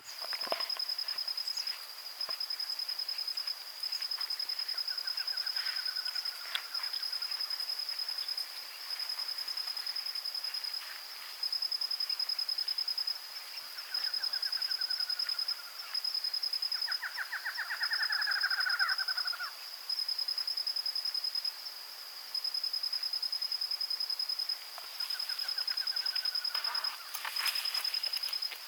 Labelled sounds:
Barred Antshrike (Thamnophilus doliatus)
- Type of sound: call
- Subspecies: capistratus
- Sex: female, male
- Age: adult
- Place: Araripe National Forest, Crato, Ceará State, Brazil
- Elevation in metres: 900
- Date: 2022-03-20 07:00
- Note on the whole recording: Calls from two individuals: male in the foreground and female more distant